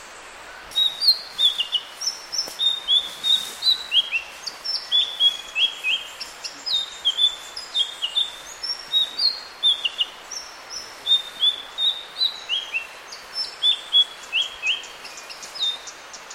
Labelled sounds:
Yellow-throated Leafbird (Chloropsis palawanensis)
- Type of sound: song
- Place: Iwahig, Palawan, Philippines
- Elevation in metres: 80
- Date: 2015-01-28 09:30